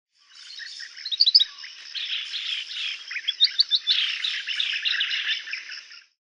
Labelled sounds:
Scaly-breasted Bulbul (Ixodia squamata)
- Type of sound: call
- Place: Danum Valley, Sabah, Borneo, Malaysia
- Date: 2017-02-17 06:30
- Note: There were at least 10 Scaly-breasted Bulbuls in a small fruiting tree, part of a feeding frenzy with at least 8 bulbul species visting the tree. Difficult to verify which vocalizations came from the Scaly-breasted bulbuls